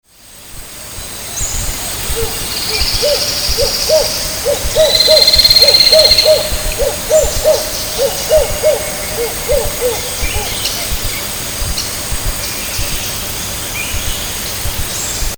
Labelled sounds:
White-crowned Hornbill (Berenicornis comatus)
- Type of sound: call
- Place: Tambon Tha Khanon, Amphoe Khiri Rat Nikhom, Chang Wat Surat Thani, Thailand
- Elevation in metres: 130
- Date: 2004-05-05 10:00